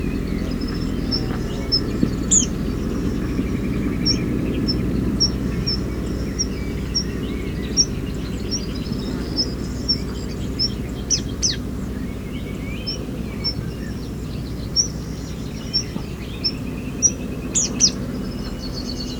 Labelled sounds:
Tree Pipit (Anthus trivialis)
- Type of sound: call
- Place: Vinon-sur-Verdon, Var, Provence-Alpes-Côte d'Azur, France
- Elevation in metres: 260
- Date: 2021-04-25 09:30